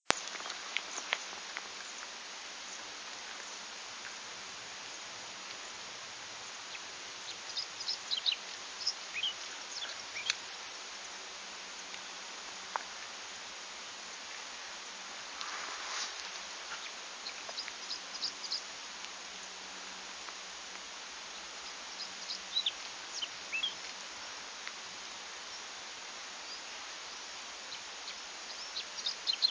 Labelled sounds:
Bluethroat (Luscinia svecica)
- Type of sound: song
- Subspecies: namnetum
- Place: La Teste-de-Buch, Gironde, Aquitaine, France
- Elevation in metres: 0
- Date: 2014-04-21 11:30
- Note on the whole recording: Swamp. Singing at the top of a "Baccharis halimifolia"